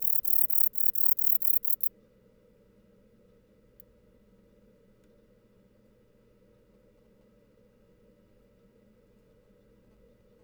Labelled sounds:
Bicolorana bicolor
- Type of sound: calling song
- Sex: male
- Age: adult
- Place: W Stara Planina Mts., under Kom tourist hostel (new), Bulgaria
- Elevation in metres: 1250
- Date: 2010-10-03 21:10
- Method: studio recording